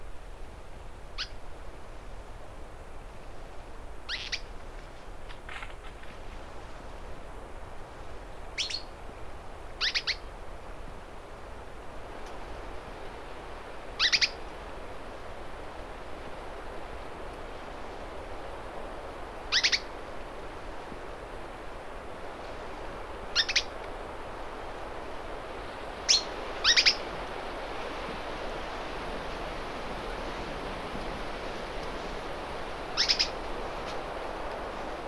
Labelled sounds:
Merida Tapaculo (Scytalopus meridanus)
- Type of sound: call
- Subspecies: fuscicauda
- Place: Dinira National Park, Lara, Venezuela
- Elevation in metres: 2400
- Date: 1997-12-27 17:00
- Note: ID certainty 100%. (Archiv. tape 62 side A track 33 seq. A)